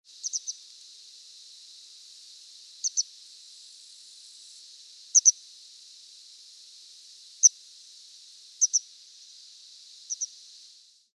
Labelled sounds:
Grey Wagtail (Motacilla cinerea)
- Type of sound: call, flight call
- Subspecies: cinerea
- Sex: male
- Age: adult
- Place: Hačava, Košice - okolie, Košický kraj, Slovakia
- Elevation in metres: 600
- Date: 2020-05-07 11:00